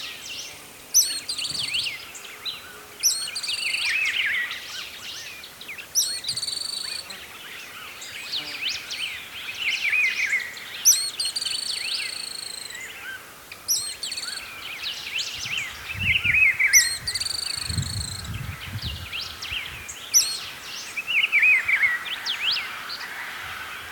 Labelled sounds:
Straneck's Tyrannulet (Serpophaga griseicapilla)
- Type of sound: song
- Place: Blumental, Teniente Primero Manuel Irala Fernández, Presidente Hayes, Paraguay
- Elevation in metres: 110
- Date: 2014-09-21 07:30